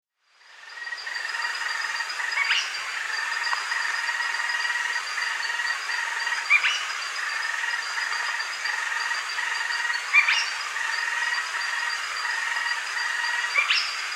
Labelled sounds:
Tatama Tapaculo (Scytalopus alvarezlopezi)
- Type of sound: call, song
- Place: RNA Las Tangaras near Carmen del Atrato, Antioquia, Colombia
- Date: 2011-02-09 07:00